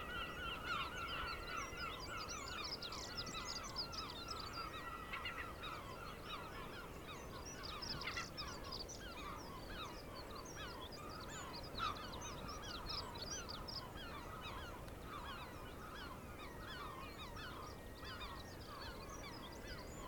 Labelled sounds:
European Herring Gull (Larus argentatus)